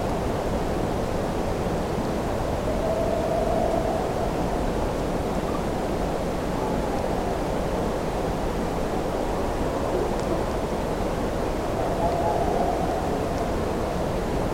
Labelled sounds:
Tawny Owl (Strix aluco)
- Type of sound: song